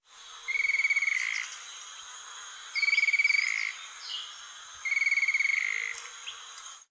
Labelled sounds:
White-bellied Pygmy Tyrant (Myiornis albiventris)
- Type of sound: song
- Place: Quebrada Upaquihua, San Martín, Peru
- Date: 2008-01-02 10:00
- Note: ID certainty 100%. (Archiv. tape 525 side A track 57 seq. A)